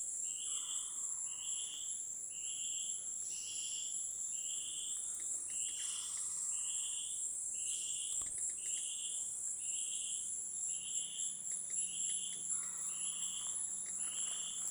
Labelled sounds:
Thrush-like Antpitta (Myrmothera campanisona)
- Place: Novo Airão, Amazonas, Brazil
- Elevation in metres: 60
- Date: 2020-12-26 15:00